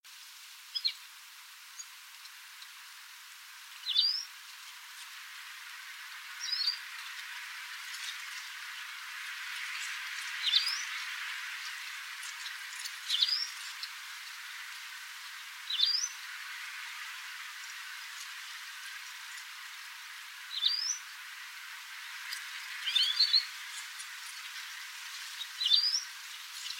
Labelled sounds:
Yellow-crowned Canary (Serinus flavivertex)
- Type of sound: song
- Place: Igumbilo Ranch, Makete, Njombe, Mbeya Region, Tanzania
- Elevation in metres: 2600
- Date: 2018-12-26 15:00
- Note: Zoom H5 Telinga MK2